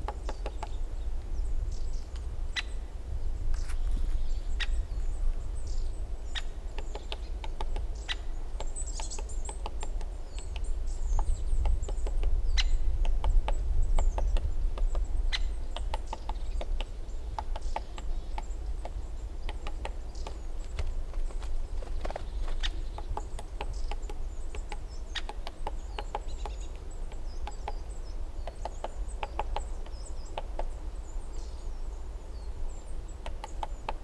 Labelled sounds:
Great Spotted Woodpecker (Dendrocopos major)